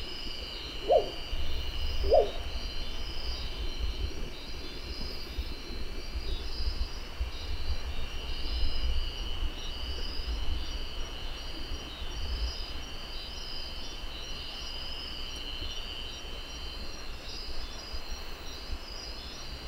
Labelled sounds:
Mottled Owl (Strix virgata)
- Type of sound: call